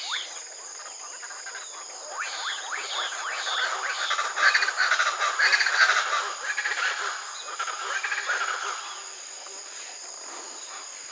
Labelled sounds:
Speckled Chachalaca (Ortalis guttata)
- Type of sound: song